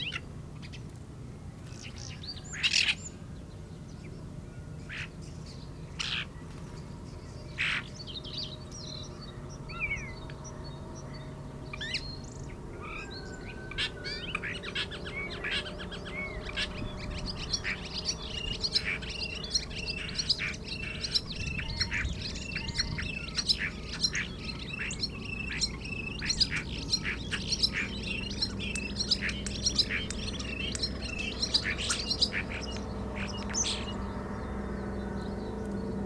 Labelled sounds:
Common Starling (Sturnus vulgaris)